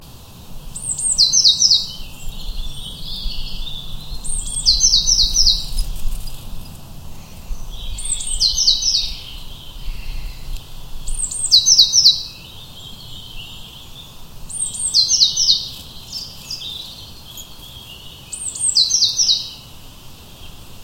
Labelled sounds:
Eurasian Blue Tit (Cyanistes caeruleus)
- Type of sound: song
- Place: Pitkäruoho, Jyväskylä, Central Finland, Finland
- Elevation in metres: 80
- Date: 2013-05-01 07:00